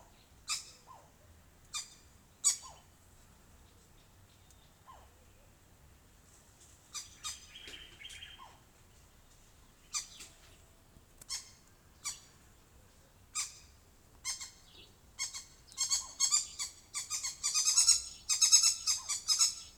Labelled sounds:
Green Wood Hoopoe (Phoeniculus purpureus)